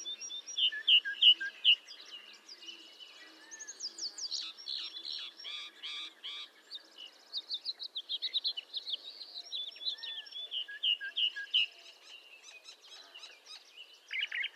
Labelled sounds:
Northern Mockingbird (Mimus polyglottos)
- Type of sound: song